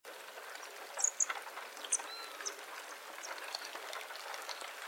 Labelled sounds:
White-rumped Sandpiper (Calidris fuscicollis)
- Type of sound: flight call
- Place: Oare, Kent, England, United Kingdom
- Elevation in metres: 0
- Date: 2015-08-18 08:30